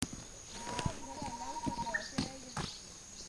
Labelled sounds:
Niceforo's Wren (Thryophilus nicefori)
- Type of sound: song
- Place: Colombia Galan, Santander, Yariguies, 06º38’N, 73º19’W, Colombia
- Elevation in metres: 1250